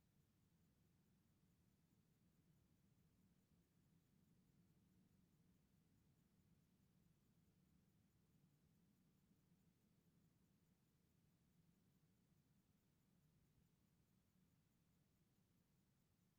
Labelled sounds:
Pholidoptera littoralis
- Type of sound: calling song